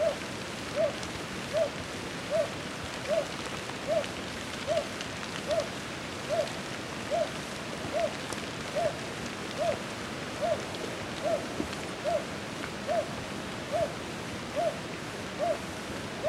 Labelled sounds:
Jocotoco Antpitta (Grallaria ridgelyi)